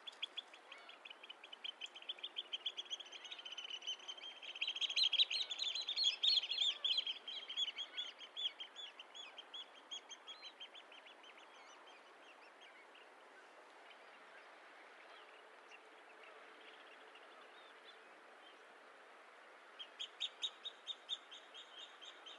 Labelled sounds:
Eurasian Oystercatcher (Haematopus ostralegus)